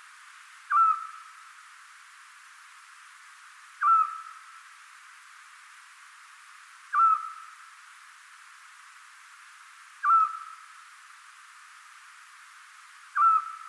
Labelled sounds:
Eurasian Scops Owl (Otus scops)
- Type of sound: song